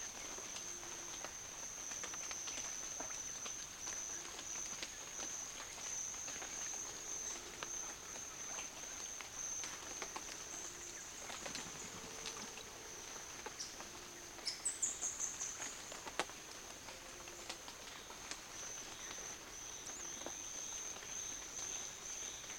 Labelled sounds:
Salvin's Curassow (Mitu salvini)
- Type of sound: call